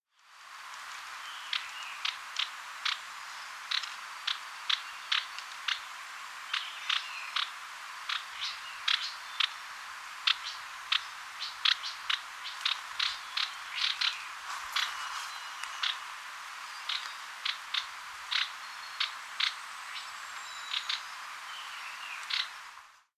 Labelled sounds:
Azara's Spinetail (Synallaxis azarae)
- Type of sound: call
- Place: Abra Patricia road, San Martín, Peru
- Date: 2007-12-30 09:00
- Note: ID certainty 100%. (Archiv. tape 523 side A track 195 seq. A)